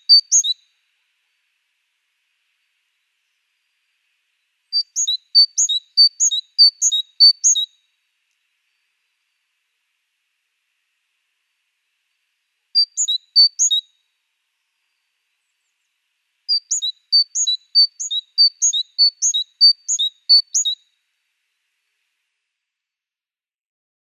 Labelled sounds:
Great Tit (Parus major)
- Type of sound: song